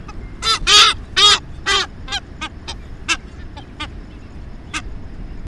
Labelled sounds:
Masked Booby (Sula dactylatra)
- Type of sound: call
- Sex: female, male
- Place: Tromelin Island, France
- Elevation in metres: 10
- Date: 2013-05-18 16:00